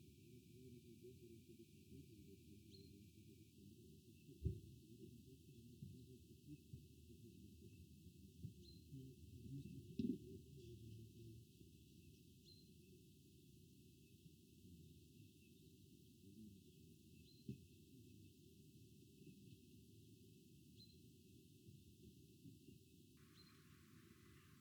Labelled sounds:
Common Chaffinch (Fringilla coelebs)